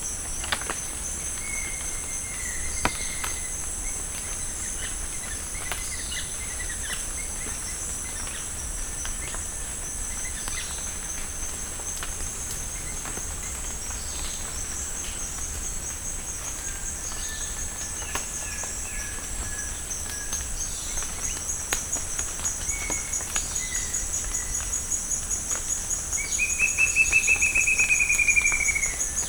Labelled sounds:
Spot-crowned Antvireo (Dysithamnus puncticeps)
- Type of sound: song